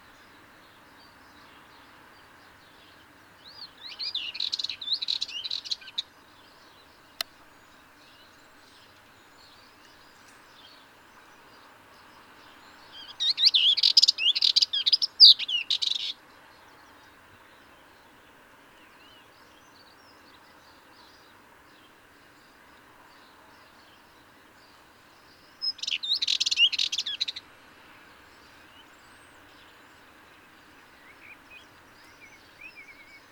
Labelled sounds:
Sardinian Warbler (Curruca melanocephala)
- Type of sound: song